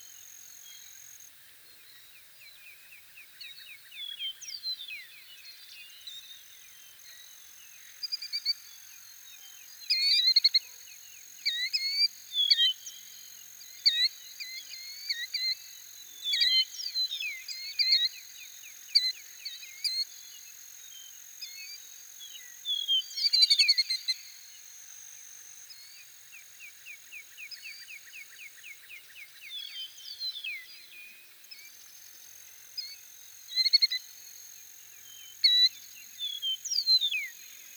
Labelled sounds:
Killdeer (Charadrius vociferus)